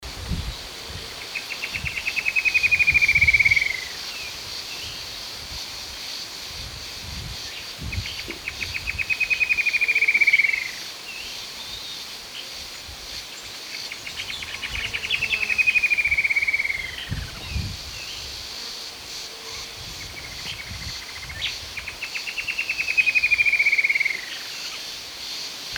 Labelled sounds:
Straight-billed Woodcreeper (Dendroplex picus)
- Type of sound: song
- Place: Los Ciervos, Guarayos, Departamento de Santa Cruz, Bolivia
- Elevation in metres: 260
- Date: 2019-12-11 08:53